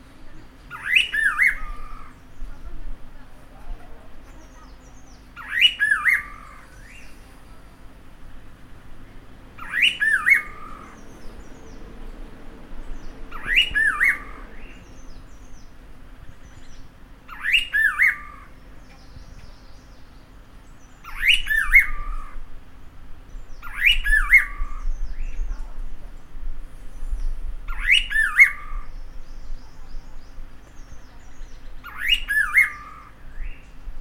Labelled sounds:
Silver-eared Laughingthrush (Trochalopteron melanostigma)
- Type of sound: call, male and female, song
- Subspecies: schistaceum
- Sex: female, male
- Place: Doi Inthanon National Park, Summit, Thailand
- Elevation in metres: 2500
- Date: 2014-01-15 08:30